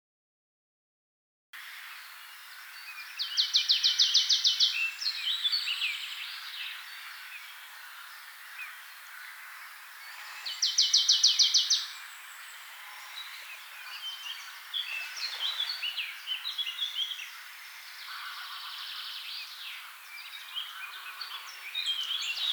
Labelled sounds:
Marsh Tit (Poecile palustris)
- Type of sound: song
- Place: Zellsee S, near Paterzell, Weilheim-Schongau, Oberbayern, Bayern, Germany
- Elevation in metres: 600
- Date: 2022-05-11 08:18